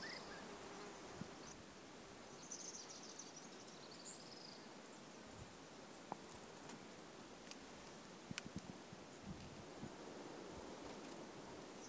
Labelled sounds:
Tawny Antpitta (Grallaria quitensis)
- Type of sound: song